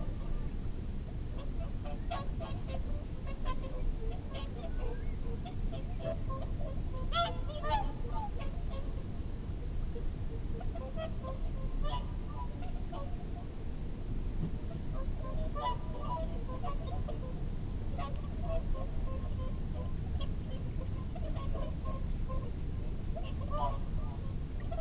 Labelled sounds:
Whooper Swan (Cygnus cygnus)